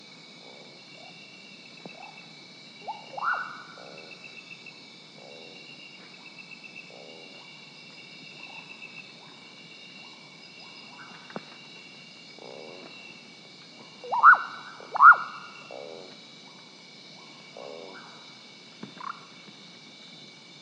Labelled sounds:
Pauraque (Nyctidromus albicollis)
- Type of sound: song, subsong
- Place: Nueva Esperanza, Pando, BO, Bolivia
- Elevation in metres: 100
- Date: 2021-08-21 18:58